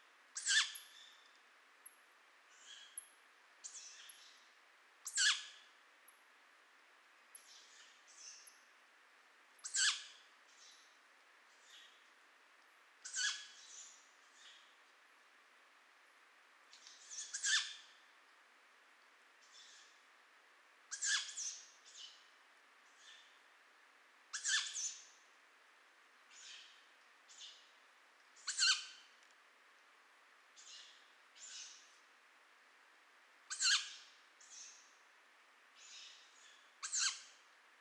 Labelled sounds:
Tawny Owl (Strix aluco)
- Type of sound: begging call